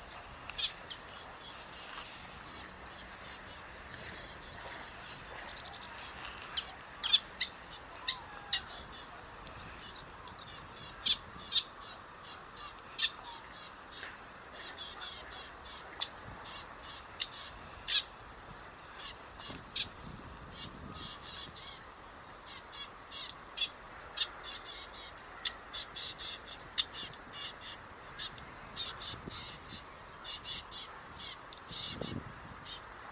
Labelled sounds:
Eurasian Reed Warbler (Acrocephalus scirpaceus)
- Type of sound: begging call